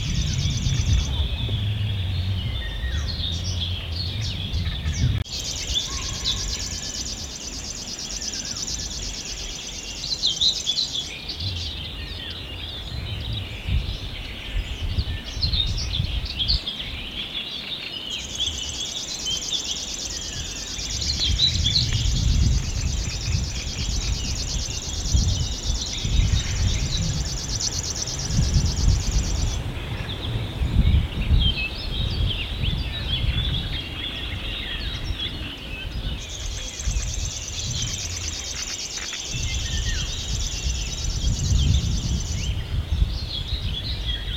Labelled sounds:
River Warbler (Locustella fluviatilis)
- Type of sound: song